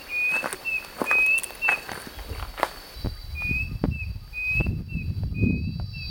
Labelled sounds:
Klaas's Cuckoo (Chrysococcyx klaas)
- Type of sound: song
- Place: Kongelai Escarpment, Kenya
- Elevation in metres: 1600
- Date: 2023-04-11 09:30